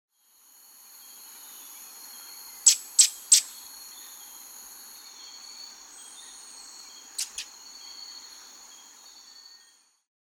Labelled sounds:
Wedge-billed Woodcreeper (Glyphorynchus spirurus)
- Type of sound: call
- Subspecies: pectoralis
- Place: Esmeraldas: Playa de Oro, village and vicinity, Río Santiago, Ecuador
- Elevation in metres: 400
- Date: 1997-09-17